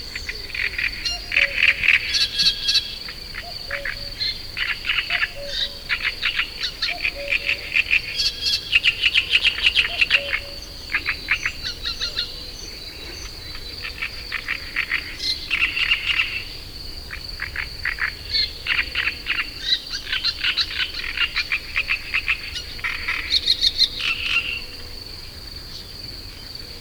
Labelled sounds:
Great Reed Warbler (Acrocephalus arundinaceus)
- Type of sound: song